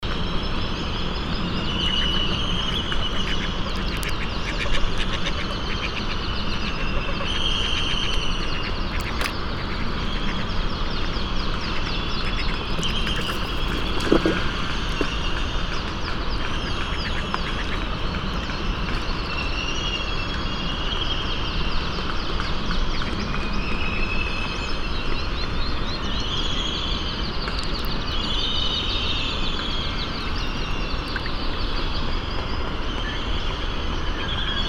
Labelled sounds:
Laysan Duck (Anas laysanensis)
- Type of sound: call
- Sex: female, male
- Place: Sand Island Midway Atoll, United States
- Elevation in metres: 10
- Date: 2012-03-18 07:22
- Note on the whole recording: Laysan duck soundscape ... parabolic